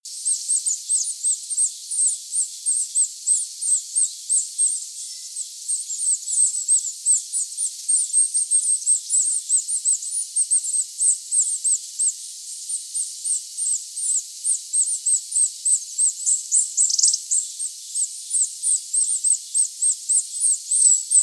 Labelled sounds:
Mindanao Miniature Babbler (Micromacronus sordidus)
- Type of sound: call
- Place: Mt Apo, above Kidapawan City, Cotabato, Region XII, Philippines
- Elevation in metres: 1300
- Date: 2017-10-05 08:00
- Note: HiPass>5kHz, Ampli +20db